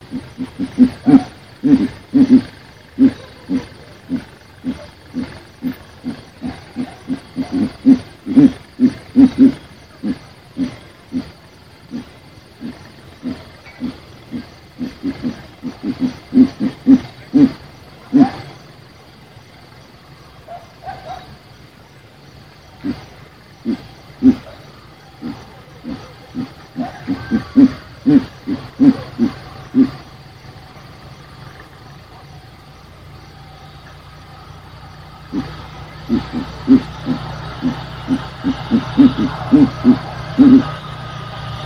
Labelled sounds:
Verreaux's Eagle-Owl (Bubo lacteus)
- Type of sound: song
- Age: adult
- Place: Mandegee farm, oloitoktok, Kenya
- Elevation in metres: 1500
- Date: 2023-06-01 19:52
- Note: slightly amplified